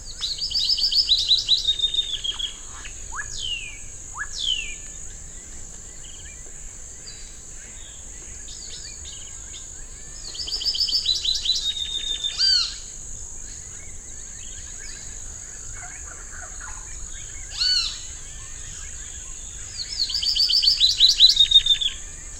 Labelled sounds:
Morelet's Seedeater (Sporophila morelleti)
- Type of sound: call, song
- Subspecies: mutanda
- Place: Salto de Agua, Pijijiapan, Chiapas, Mexico
- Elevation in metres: 10
- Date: 2018-09-05 12:30